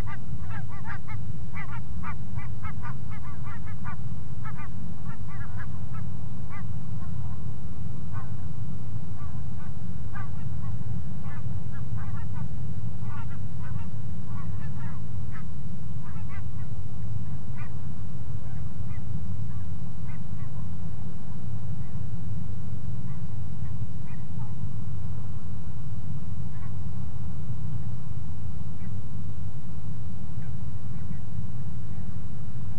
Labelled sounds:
Barnacle Goose (Branta leucopsis)
- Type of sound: flight call